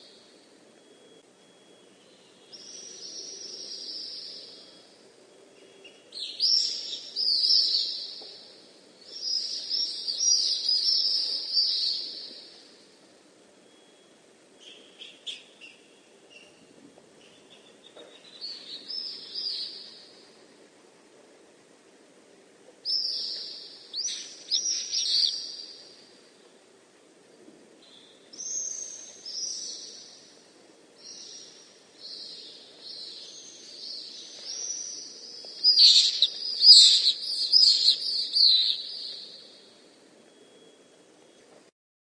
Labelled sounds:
Pallid Swift (Apus pallidus)
- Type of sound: flight call